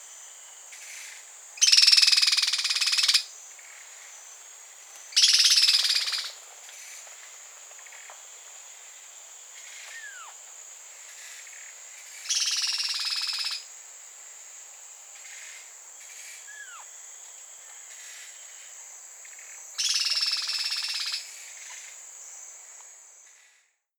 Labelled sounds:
Sooty Antbird (Percnostola fortis)
- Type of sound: call
- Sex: male
- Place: Sani Lodge, Sucumbíos, Ecuador
- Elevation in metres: 240
- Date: 2019-05-17 08:30